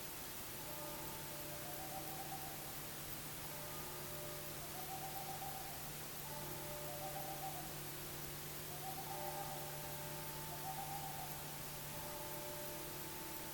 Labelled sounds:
Boreal Owl (Aegolius funereus)